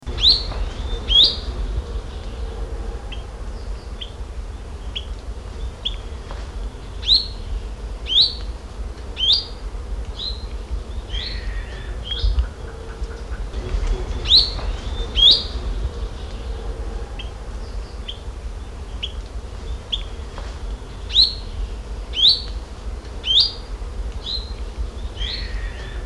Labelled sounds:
Yellow-olive Flatbill (Tolmomyias sulphurescens)
- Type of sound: call, song
- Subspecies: pallescens
- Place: Pantanal Reserve, Brazil
- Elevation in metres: 240
- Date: 1996-11-12 10:00